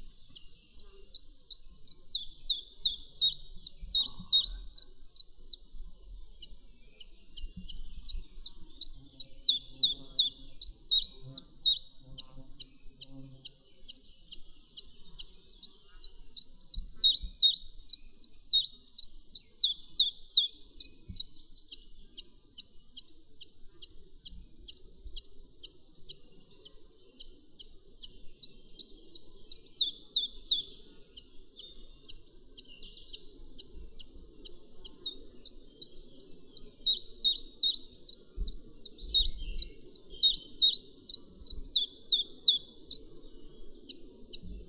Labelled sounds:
Common Chiffchaff (Phylloscopus collybita)
- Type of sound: song